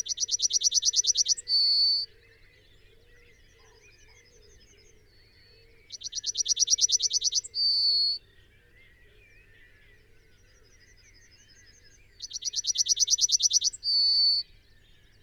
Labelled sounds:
Yellowhammer (Emberiza citrinella)
- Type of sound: song